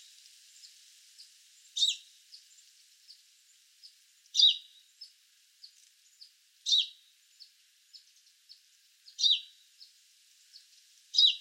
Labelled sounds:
Painted Whitestart (Myioborus pictus)
- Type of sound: dawn calling